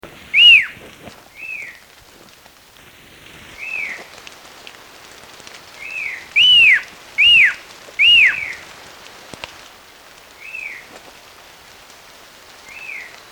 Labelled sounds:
Ocellated Tapaculo (Acropternis orthonyx)
- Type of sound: song
- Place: Podocarpus National Park, Ecuador
- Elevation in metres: 2800